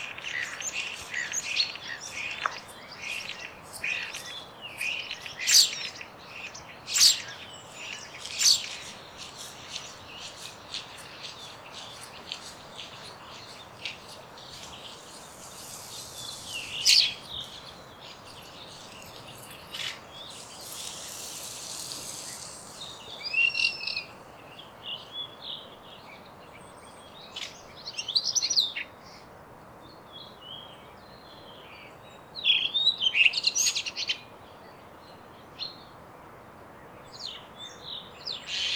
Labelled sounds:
Common Starling (Sturnus vulgaris)
- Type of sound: song